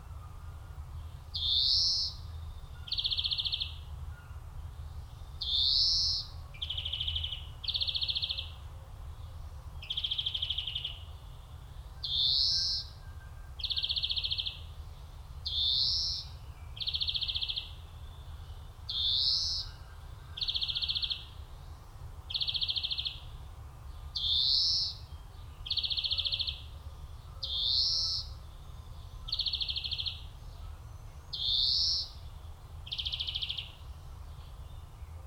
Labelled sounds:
European Greenfinch (Chloris chloris)
- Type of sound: song